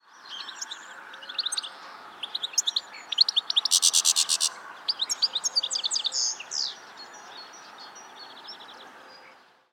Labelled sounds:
European Goldfinch (Carduelis carduelis)
- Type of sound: song
- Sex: male
- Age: adult
- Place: Barjac, Gard, Occitanie, France
- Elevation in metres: 170
- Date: 2021-03-13 07:30